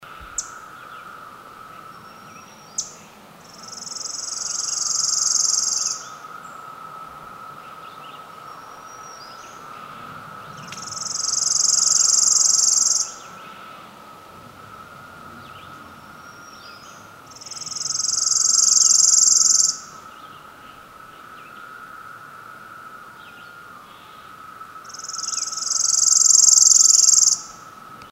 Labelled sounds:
Worm-eating Warbler (Helmitheros vermivorum)
- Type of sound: call, song
- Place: Schoolhouse Gap Trail, Great Smoky Mountains National Park, Tennessee, United States
- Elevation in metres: 500
- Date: 2012-05-02
- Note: After playback of XC100245